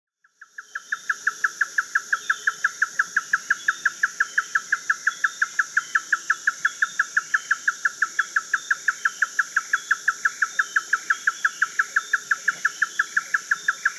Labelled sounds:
Bornean Barbet (Psilopogon eximius)
- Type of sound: song
- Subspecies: eximius
- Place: Mountain Lodge, Tawau Hills, Sabah, Borneo, Malaysia
- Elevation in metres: 700
- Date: 2019-09-05 16:00